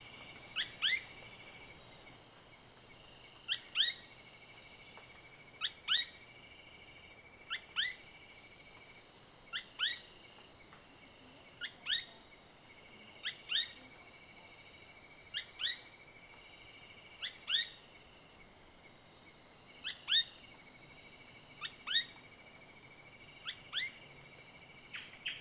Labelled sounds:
Azara's Spinetail (Synallaxis azarae)
- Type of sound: song
- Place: Antioquia, Municipio de Yarumal, Vereda Corcovado, carretera entre el Alto de Ventanas y el Cedro, Finca Villa Nueva., Colombia
- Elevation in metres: 2100
- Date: 2013-05-23 17:12
- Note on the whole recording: En borde de bosque.Reference:OHMYA _0491